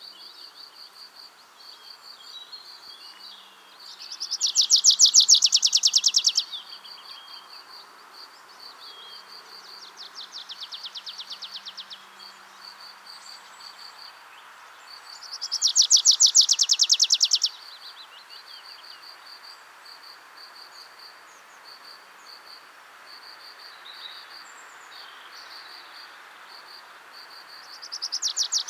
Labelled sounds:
Tree Pipit (Anthus trivialis)
- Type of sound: song